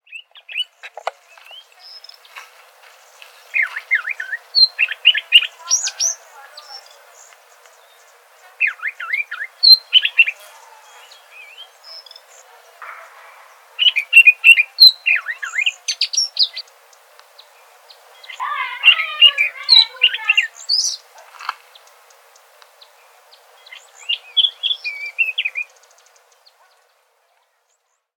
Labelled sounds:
Chestnut-vented Warbler (Curruca subcoerulea)
- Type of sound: call
- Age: adult
- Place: City of Matlosana (near Klerksdorp), Southern DC, North West, South Africa
- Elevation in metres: 1400
- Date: 2021-02-28 15:00